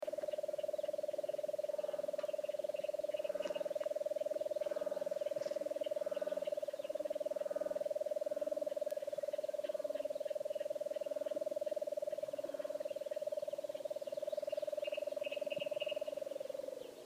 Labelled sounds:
Lesser Nighthawk (Chordeiles acutipennis)
- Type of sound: song
- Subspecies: texensis
- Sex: male
- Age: adult
- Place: Mittry Lake, Yuma County, Arizona, United States
- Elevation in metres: 50
- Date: 2021-05-14 04:33
- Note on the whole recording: chorus of at least three birds singing around nautical dawn; desert scrub on slope of irrigation canal next to a marsh; not seen